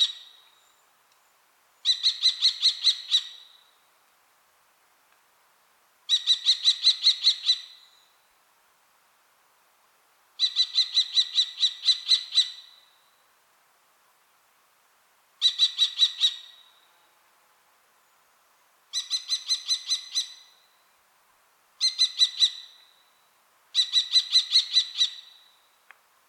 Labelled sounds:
Common Kestrel (Falco tinnunculus)
- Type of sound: alarm call